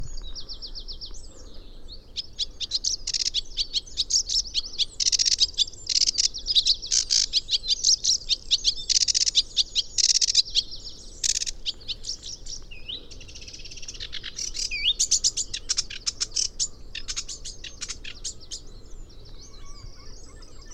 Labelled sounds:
Sedge Warbler (Acrocephalus schoenobaenus)
- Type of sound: imitation, song, mimicry/imitation
- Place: Derrynafinnia, County Cork, Ireland
- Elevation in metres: 10
- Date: 2021-05-02 20:00